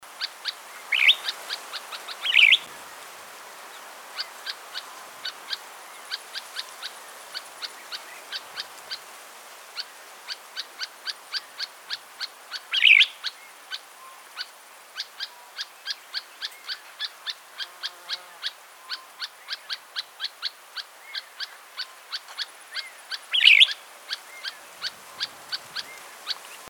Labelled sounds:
Sombre Greenbul (Andropadus importunus)
- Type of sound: call
- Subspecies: insularis
- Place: Arabuko-Sokoke Forest, Kenya
- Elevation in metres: 60
- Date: 2018-12-03 16:07